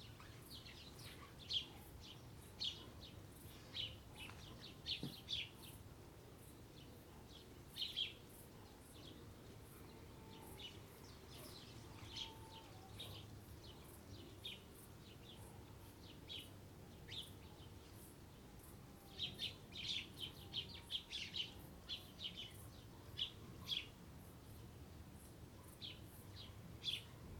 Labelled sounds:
House Sparrow (Passer domesticus)
- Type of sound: call